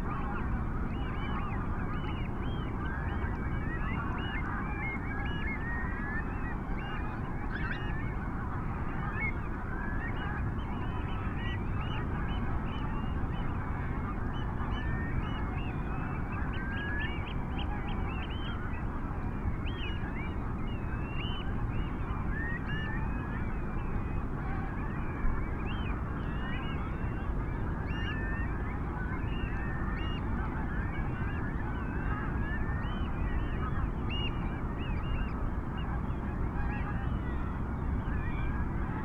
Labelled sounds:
Pink-footed Goose (Anser brachyrhynchus)